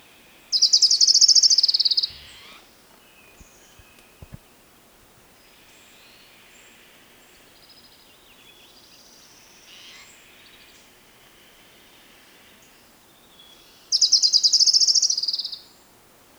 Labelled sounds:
Orange-crowned Warbler (Leiothlypis celata)
- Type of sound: song
- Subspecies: lutescens
- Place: Los Gatos, Santa Clara County, California, United States
- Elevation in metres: 360
- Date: 2020-03-22 09:00
- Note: Singing in the back yard, high-pass filtering to remove sound of watertank pump